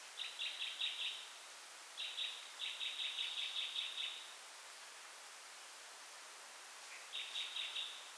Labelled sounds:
Bar-throated Apalis (Apalis thoracica)
- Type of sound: song
- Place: Dibililo camp, Mafwemiro forest, Mpwapwa, Dodoma Region, Tanzania
- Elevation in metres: 1972
- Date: 2019-06-07 08:06